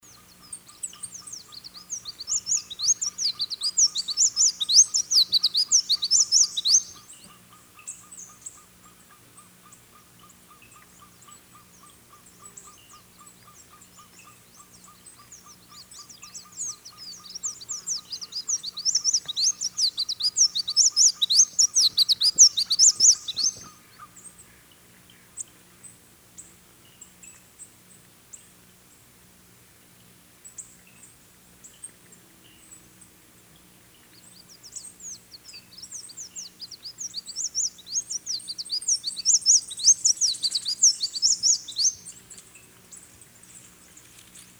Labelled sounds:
Spectacled Whitestart (Myioborus melanocephalus)
- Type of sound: song
- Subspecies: ruficoronatus
- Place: Loja: Cerro Acanamá, Ecuador
- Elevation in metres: 3100
- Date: 1992-11-06